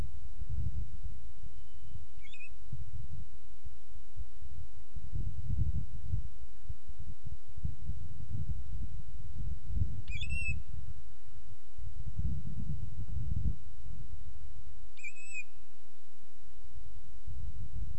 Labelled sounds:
American Golden Plover (Pluvialis dominica)
- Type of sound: call
- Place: Carmacks, Yukon, Canada
- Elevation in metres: 1700
- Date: 2021-06-28 07:30